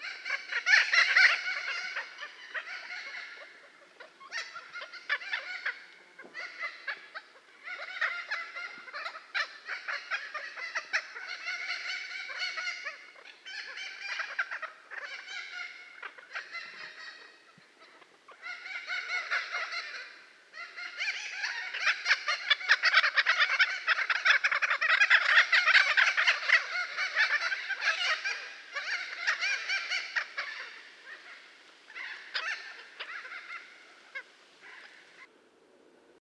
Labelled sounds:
Thick-billed Parrot (Rhynchopsitta pachyrhyncha)
- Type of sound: call